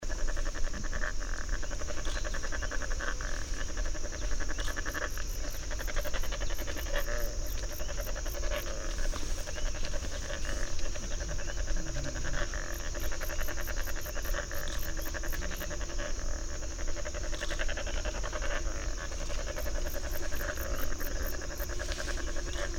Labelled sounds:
Lesser Adjutant (Leptoptilos javanicus)
- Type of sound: call
- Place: Chitwan National Park, Narayani, Central Region, Nepal
- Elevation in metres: 190
- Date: 2013-11-21 13:30
- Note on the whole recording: Sounds from a small breeding colony with several adults and larger chicks